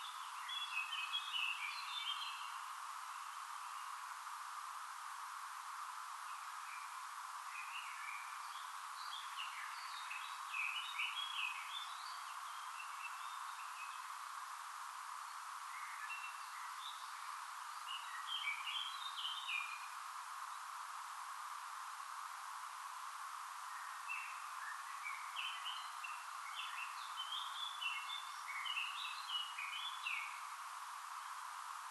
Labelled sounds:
Eurasian Blackcap (Sylvia atricapilla)
- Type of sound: song